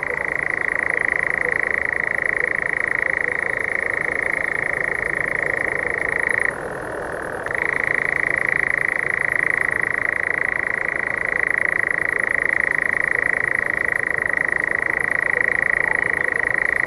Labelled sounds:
European Nightjar (Caprimulgus europaeus)
- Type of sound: song